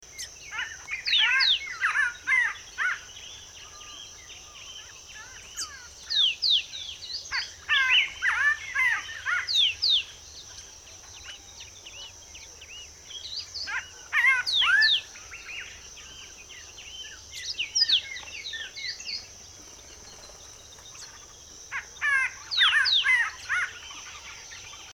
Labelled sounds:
Yellow-bellied Greenbul (Chlorocichla flaviventris)
- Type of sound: song
- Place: Mwekera Forestry College, Kitwe, Copperbelt, Zambia
- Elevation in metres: 1200
- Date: 2023-11-19